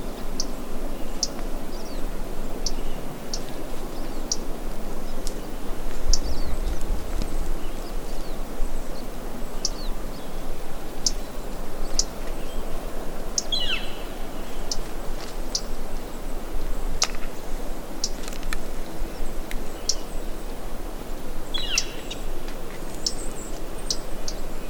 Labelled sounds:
MacGillivray's Warbler (Geothlypis tolmiei)
- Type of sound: call